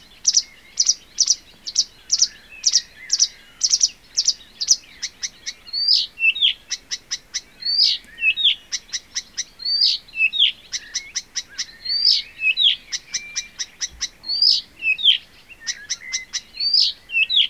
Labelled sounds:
Blyth's Reed Warbler (Acrocephalus dumetorum)
- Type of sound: song